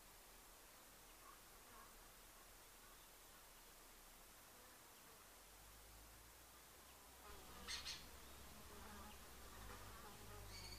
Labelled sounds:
Lesser Kestrel (Falco naumanni)